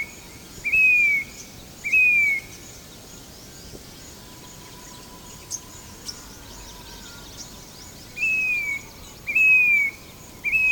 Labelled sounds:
Grey-bellied Cuckoo (Cacomantis passerinus)